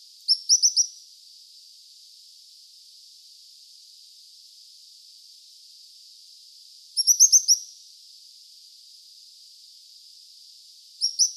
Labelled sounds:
Tropical Kingbird (Tyrannus melancholicus)
- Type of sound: call